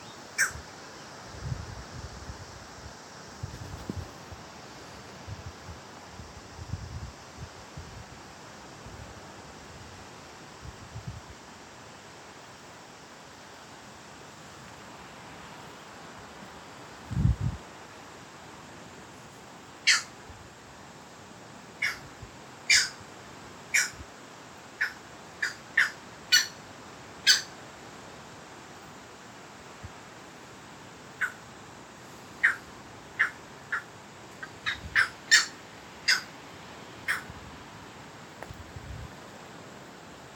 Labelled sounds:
Striated Heron (Butorides striata)
- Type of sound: alarm call, call
- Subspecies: stagnatilis
- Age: adult
- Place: Dundee Beach, Un-Incorporated Area, Northern Territory, Australia
- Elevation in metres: 10
- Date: 2021-12-23 09:44
- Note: calling from exposed perch in tree branches of dead tree next to beach; calls in agitation of observer below